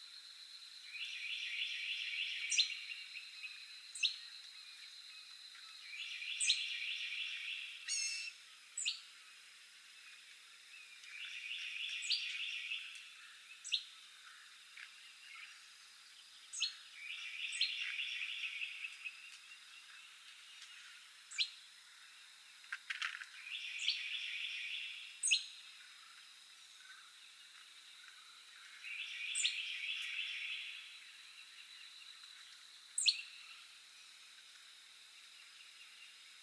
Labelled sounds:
Blue-grey Gnatcatcher (Polioptila caerulea)